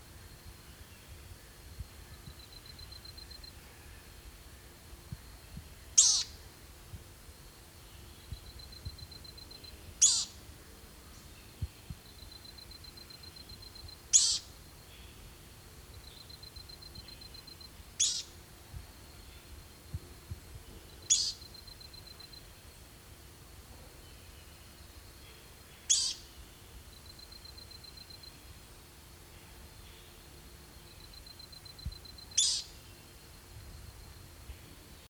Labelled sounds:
Santa Marta Tapaculo (Scytalopus sanctaemartae)
- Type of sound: call